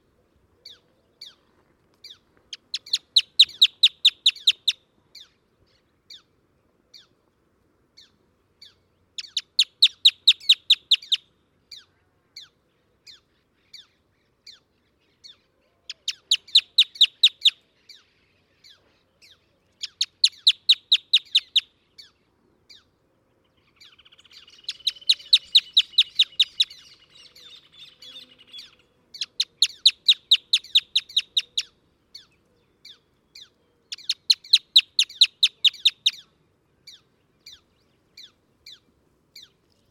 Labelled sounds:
Chaco Earthcreeper (Tarphonomus certhioides)
- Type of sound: song